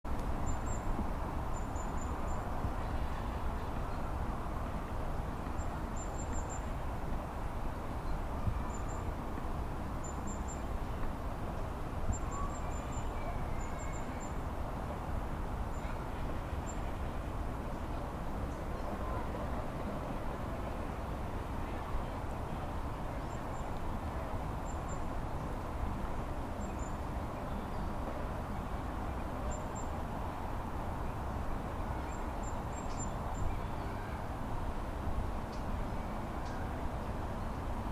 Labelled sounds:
Common Firecrest (Regulus ignicapilla)
- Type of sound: call, song
- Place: parque del alamillo, sevilla, andalucía, Spain
- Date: 2014-11-18